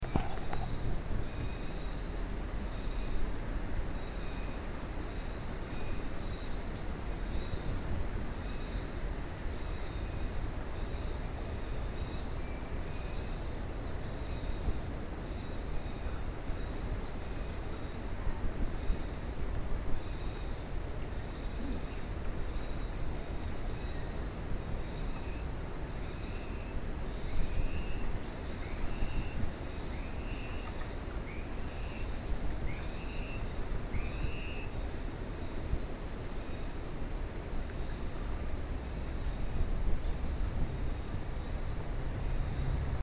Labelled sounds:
Crimson Sunbird (Aethopyga siparaja)
- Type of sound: song
- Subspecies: flavostriata
- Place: Tapakolintang, Sulawesi (near Kotamobagu/Dumoge Bone), Indonesia
- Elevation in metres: 600
- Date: 2011-08-15 09:55
- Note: Not seen. Different bird to XC89301-2. ID based on comparison with other recordings & very brief sighting